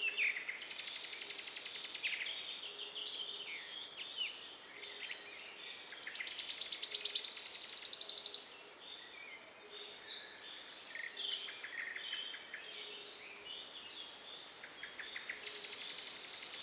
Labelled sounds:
Wood Warbler (Phylloscopus sibilatrix)
- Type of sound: song